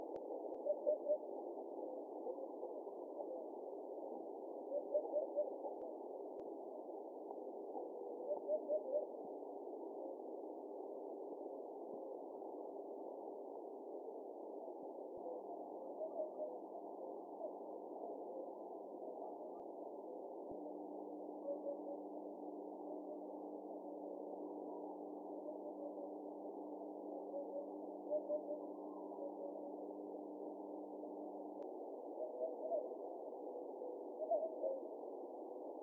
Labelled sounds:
Eurasian Hoopoe (Upupa epops)
- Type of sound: song
- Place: Beaver. Campsite (near Osowiec-Twierdza), moniecki, podlaskie, Poland
- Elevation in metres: 110
- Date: 2019-06-04 04:30